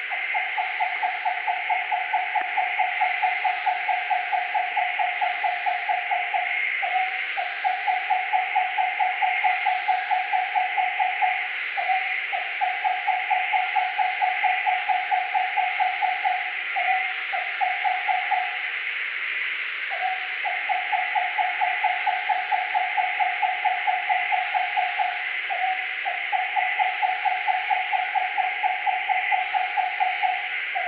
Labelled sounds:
Mountain Barbet (Psilopogon monticola)
- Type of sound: song